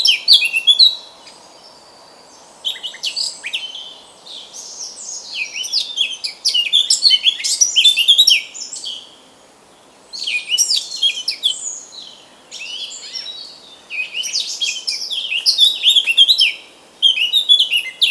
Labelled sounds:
Eurasian Blackcap (Sylvia atricapilla)
- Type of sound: song